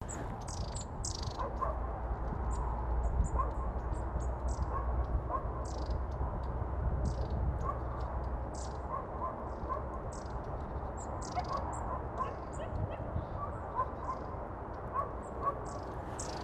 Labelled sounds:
Long-tailed Tit (Aegithalos caudatus)
- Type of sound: call
- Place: Mykolaiv, Mykolaivs'kyi district, L'vivs'ka oblast, Ukraine
- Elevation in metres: 280
- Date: 2022-12-25 15:00